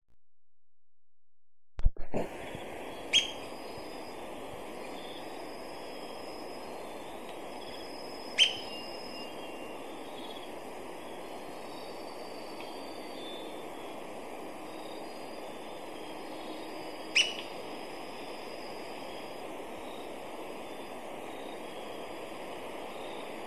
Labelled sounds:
White-throated Spadebill (Platyrinchus mystaceus)
- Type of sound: call
- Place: Fortuna Forest Reserve, Chiriquí, Panama
- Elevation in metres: 1400
- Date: 2010-03-17 16:30